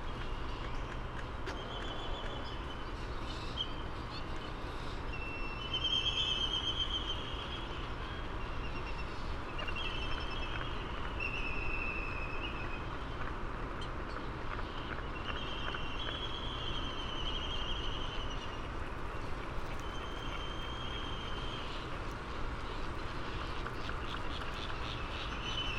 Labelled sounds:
White Tern (Gygis alba)
- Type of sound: call